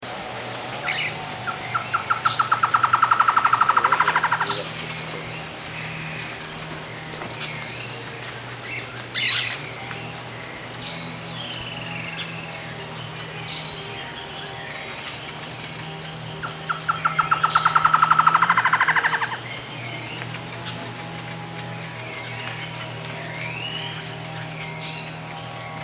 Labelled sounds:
Black-headed Trogon (Trogon melanocephalus)
- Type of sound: song
- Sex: male
- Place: Los Chiles, Provincia de Alajuela, Costa Rica
- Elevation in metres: 50
- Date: 2019-07-18 07:00